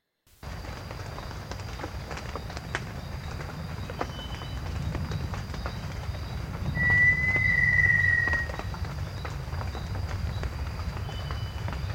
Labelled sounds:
Little Tinamou (Crypturellus soui)
- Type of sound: song
- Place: Colombia Reserva privada Yotoco, Yotoco, Valle del Cauca 1400 a, Colombia
- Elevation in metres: 1600
- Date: 2002-02-13